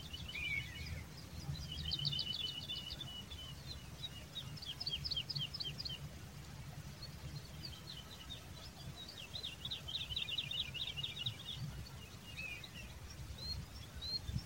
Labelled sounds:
Woodlark (Lullula arborea)
- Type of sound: song